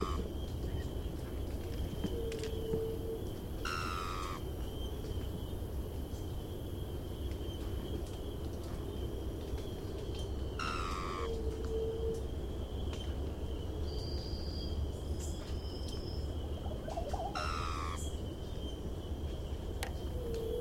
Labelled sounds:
Northern Bentbill (Oncostoma cinereigulare)
- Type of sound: song
- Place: Ixhuatlan del Sureste, Veracruz, Mexico
- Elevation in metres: 30
- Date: 2016-06-02 08:30